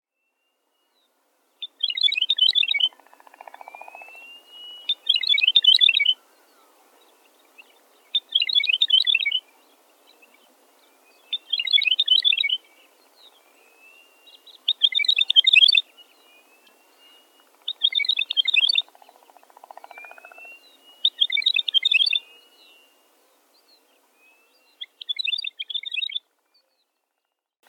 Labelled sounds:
Large-billed Lark (Galerida magnirostris)
- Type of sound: song
- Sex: male
- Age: adult
- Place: Emthanjeni Local Municipality, Bo-Karoo, Northern Cape, South Africa
- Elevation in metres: 1300
- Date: 2020-10-16 04:30
- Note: Calling in Karoo veld